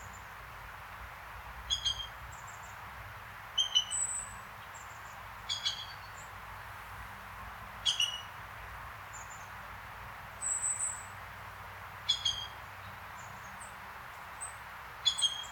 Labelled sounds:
Virginia Rail (Rallus limicola)
- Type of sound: call